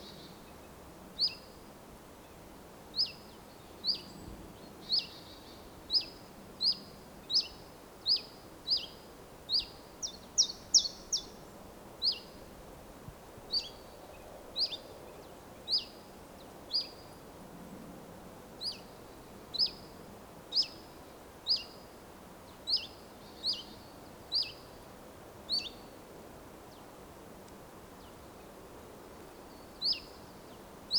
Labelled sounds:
Common Chiffchaff (Phylloscopus collybita)